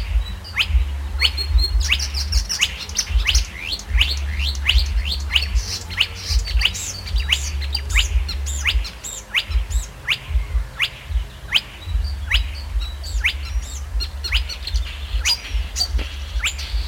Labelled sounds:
Marsh Warbler (Acrocephalus palustris)
- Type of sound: song